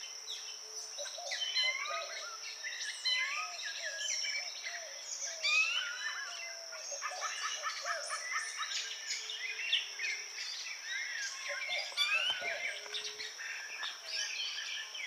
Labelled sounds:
Clay-colored Thrush (Turdus grayi)